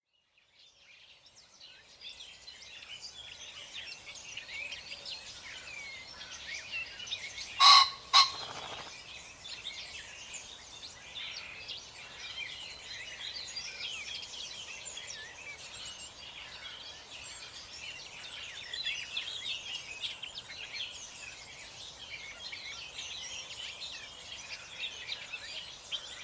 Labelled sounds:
Common Pheasant (Phasianus colchicus)
- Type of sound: song
- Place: Nereto, TE, Italy
- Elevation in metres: 80
- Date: 2018-03-28 08:30
- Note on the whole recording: SNR 39dB (ISO/ITU) Guarding a field from the edge of a thicket